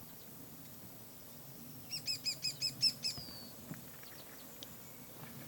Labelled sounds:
Lesser Spotted Woodpecker (Dryobates minor)
- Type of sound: call
- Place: Berneuil, Charente-Maritime, Nouvelle-Aquitaine, France
- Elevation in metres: 10
- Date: 2022-06-26 16:00